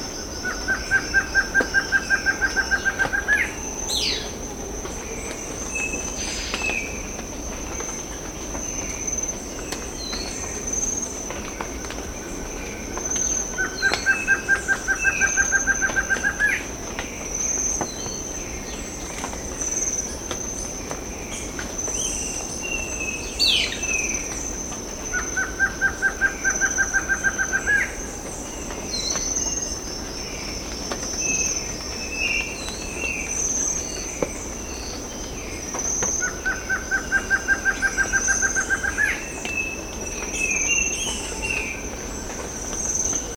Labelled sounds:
Black-crowned Antshrike (Thamnophilus atrinucha)
- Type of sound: song